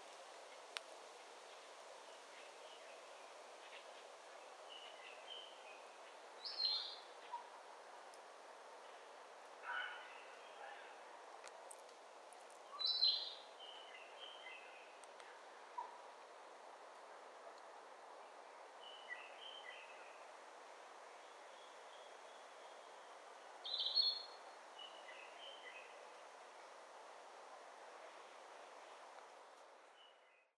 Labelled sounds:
Narcissus Flycatcher (Ficedula narcissina)
- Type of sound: song